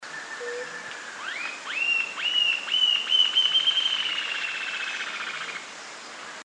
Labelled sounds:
Rufous-tailed Jacamar (Galbula ruficauda)
- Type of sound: song
- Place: Rio Itaueiras, Estreito, Maranhão, Brazil
- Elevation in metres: 150
- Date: 2004-05-06 10:06
- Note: DCB 475-3Bc